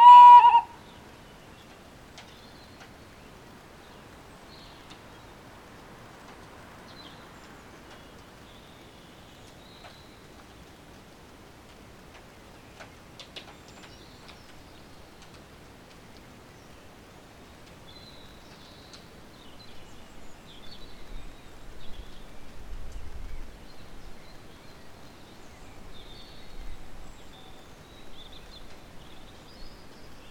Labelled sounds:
Tawny Owl (Strix aluco)
- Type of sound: song